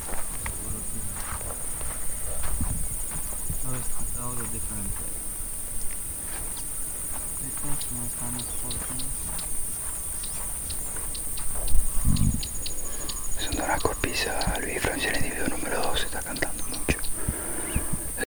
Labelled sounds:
Ibera Seedeater (Sporophila digiacomoi)
- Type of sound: song